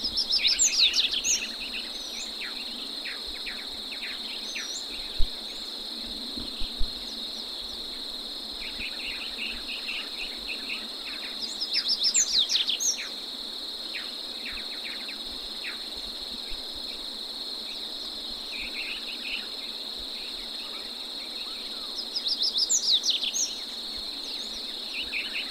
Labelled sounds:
Double-collared Seedeater (Sporophila caerulescens)
- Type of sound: song